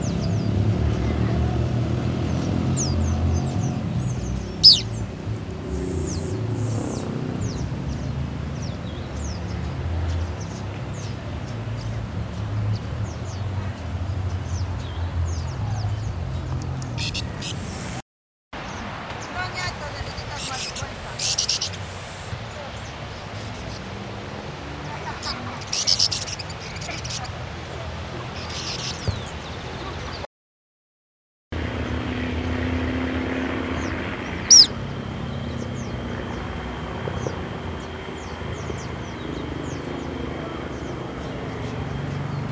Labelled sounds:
Coopmans's Elaenia (Elaenia brachyptera)
- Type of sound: call